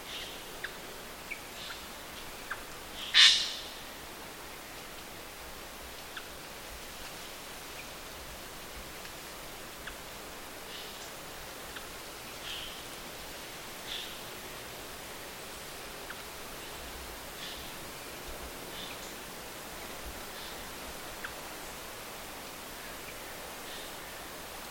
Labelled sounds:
Hair-crested Drongo (Dicrurus hottentottus)
- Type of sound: song